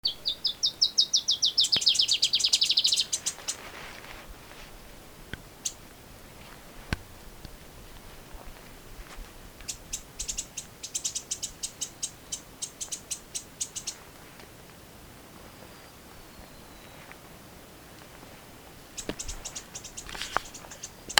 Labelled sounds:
Black-crested Warbler (Myiothlypis nigrocristata)
- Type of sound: call, song
- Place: Parque Chicaque, Cundinamarca, Colombia
- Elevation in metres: 2600
- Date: 2014-06-08 08:30